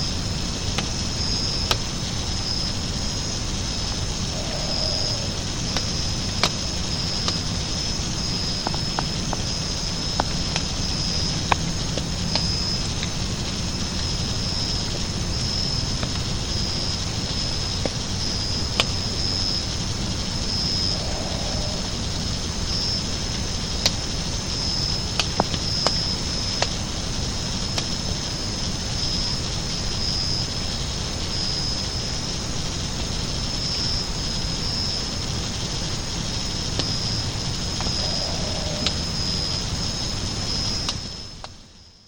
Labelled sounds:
Great Potoo (Nyctibius grandis)
- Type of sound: song